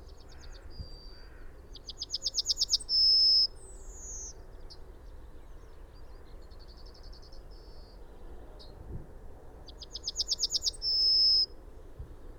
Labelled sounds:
Yellowhammer (Emberiza citrinella)
- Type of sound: song